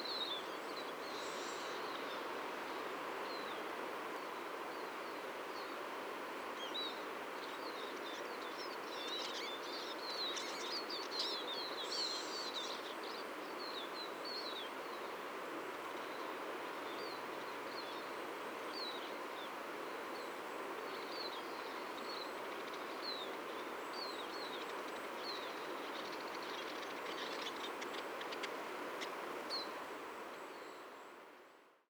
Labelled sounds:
Eurasian Siskin (Spinus spinus)